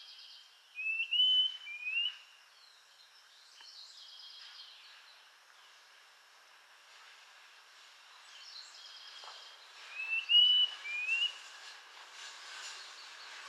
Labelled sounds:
Greater Pewee (Contopus pertinax)